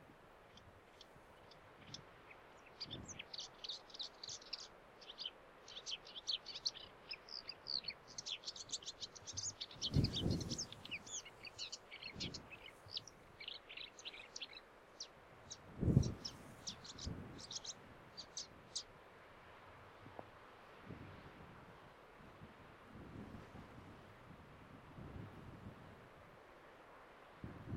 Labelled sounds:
Marsh Warbler (Acrocephalus palustris)
- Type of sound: song